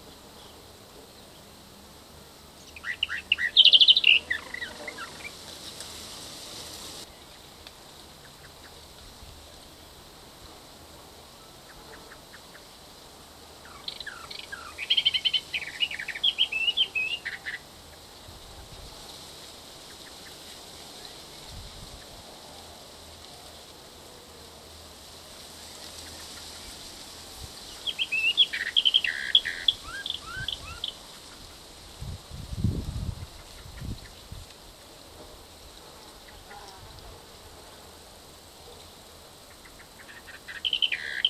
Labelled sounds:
Eastern Orphean Warbler (Curruca crassirostris)
- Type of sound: song